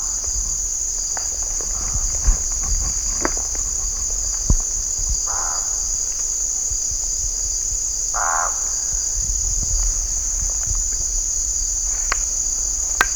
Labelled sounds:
Moluccan Scops Owl (Otus magicus)
- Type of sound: call